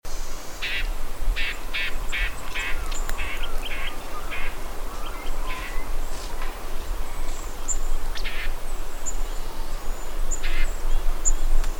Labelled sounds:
Bewick's Wren (Thryomanes bewickii)
- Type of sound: call
- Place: Rocky Point Bird Observatory, Metchosin, Vancouver Island, BC, Canada
- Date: 2012-09-01 07:19